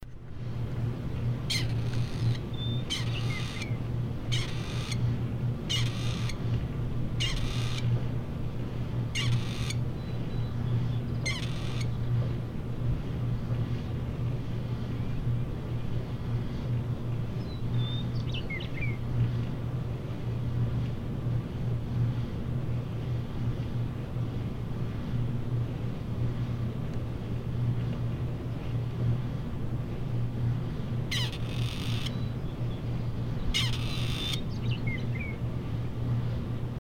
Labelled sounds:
Grey Partridge (Perdix perdix)
- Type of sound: call
- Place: Kevin Rim, Toole County, Montana, United States
- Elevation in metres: 1200
- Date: 2015-07-11 05:21